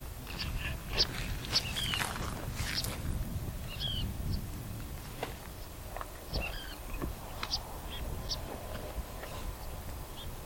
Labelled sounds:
Blanford's Snowfinch (Pyrgilauda blanfordi)
- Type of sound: call, flight call
- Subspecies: barbata
- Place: Haixi, Qinghai, China
- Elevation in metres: 3300
- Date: 2014-07-03 09:30
- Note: Adult and chick with adult taking flight